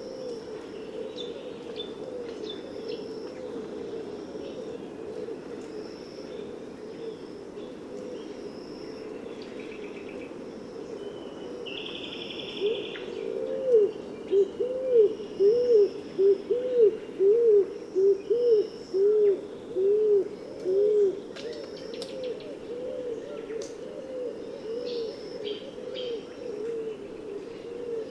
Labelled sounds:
Red-bellied Fruit Dove (Ptilinopus greyi)
- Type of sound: song